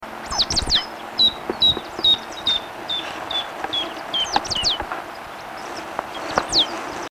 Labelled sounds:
Freckle-breasted Thornbird (Phacellodomus striaticollis)
- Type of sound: song
- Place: Provincia de Buenos Aires; Punta Rasa, Argentina
- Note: Previously published on AVoCet as AV10267. Certainty: 100%. ID determined by: post-hoc; seen in area and distinctive. GPS: Google Earth